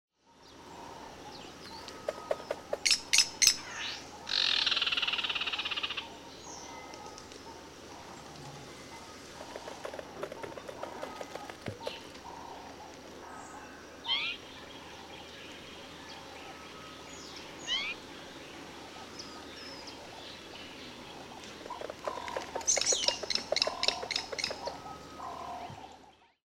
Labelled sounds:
Black-backed Puffback (Dryoscopus cubla)
- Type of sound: call
- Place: Mkushi farm region, Central province, Zambia
- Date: 2019-09-15 07:00